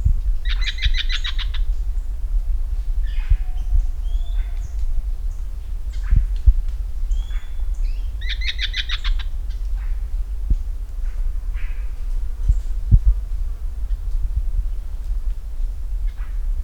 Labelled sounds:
Wied's Tyrant-Manakin (Neopelma aurifrons)
- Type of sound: song
- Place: Marliéria, Minas Gerais, Brazil
- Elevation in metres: 550
- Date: 2016-07-30 11:00